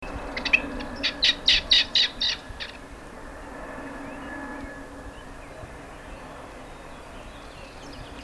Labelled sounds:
Rock Partridge (Alectoris graeca)
- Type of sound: song
- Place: Paklenica, Croatia
- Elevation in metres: 100
- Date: 2011-04-14
- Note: Territorial call of a male with excited rapid notes